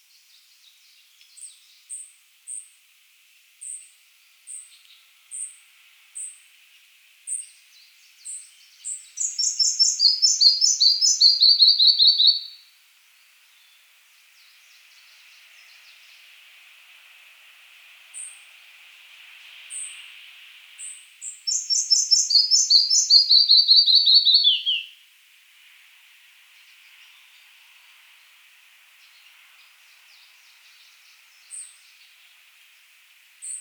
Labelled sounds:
Red-breasted Flycatcher (Ficedula parva)
- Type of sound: song